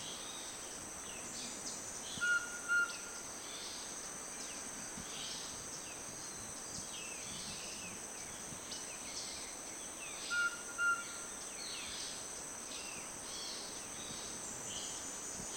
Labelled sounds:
Central American Pygmy Owl (Glaucidium griseiceps)
- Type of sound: song